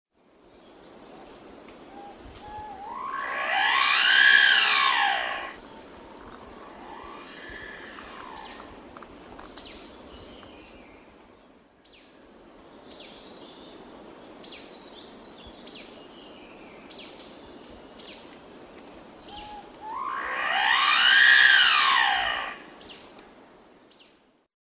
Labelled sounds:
Wattled Guan (Aburria aburri)
- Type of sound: song
- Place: Napo: 'Cabañas San Isidro', 1-2 km SW Cosanga, Ecuador
- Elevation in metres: 1900
- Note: Moore et al. 2013: Bird Sounds of Ecuador DVD Intervals greatly shortened